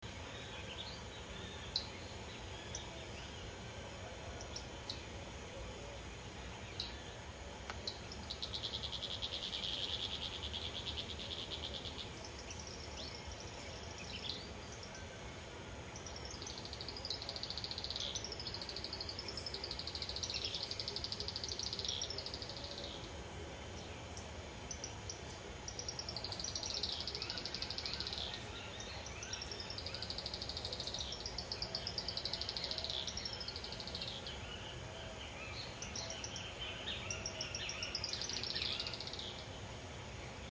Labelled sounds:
Fork-tailed Flycatcher (Tyrannus savana)
- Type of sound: call, song
- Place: Minas, Uruguay
- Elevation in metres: 00
- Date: 2006-11-02 7:15